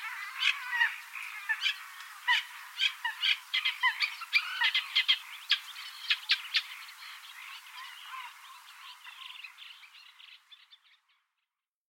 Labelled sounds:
Eurasian Reed Warbler (Acrocephalus scirpaceus)
- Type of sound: song